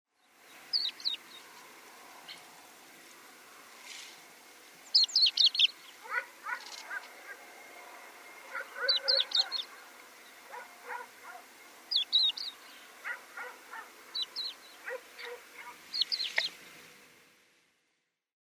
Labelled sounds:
Crested Lark (Galerida cristata)
- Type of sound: call, flight call
- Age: adult
- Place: Powiat średzki, Wielkopolskie, Poland
- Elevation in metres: 90
- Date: 2022-01-22 14:00
- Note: wintering birds